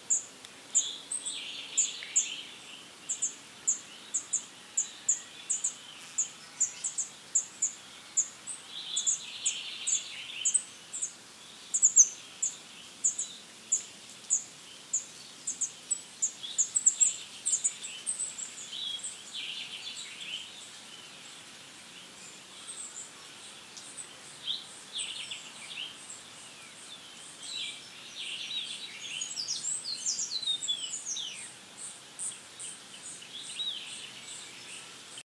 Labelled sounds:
Forest Canary (Crithagra scotops)